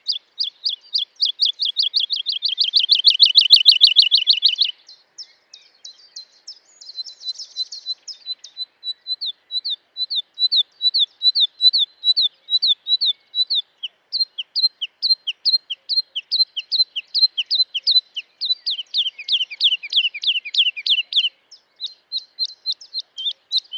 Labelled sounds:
Woodlark (Lullula arborea)
- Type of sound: song